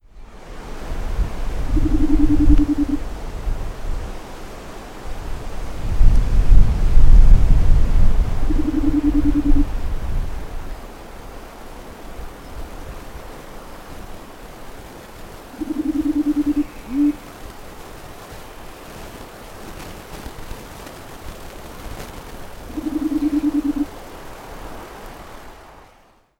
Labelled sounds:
Timor Imperial Pigeon (Ducula cineracea)
- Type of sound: song
- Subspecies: cineracea
- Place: Gunung Mutis, Indonesia
- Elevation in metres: 1700
- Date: 2016-10-13 11:00
- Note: Recording affected by strong winds, but bird was close. Initially only sporadic calls (eg 2 in an hour), but this series recorded after bird was located and some playback used, with the bird becoming territorial, including displaying